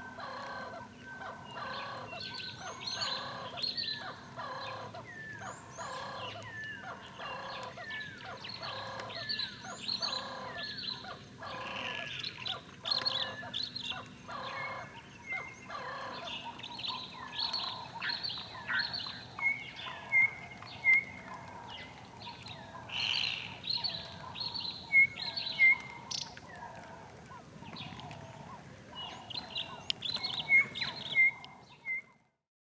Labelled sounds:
Long-billed Crombec (Sylvietta rufescens)
- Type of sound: song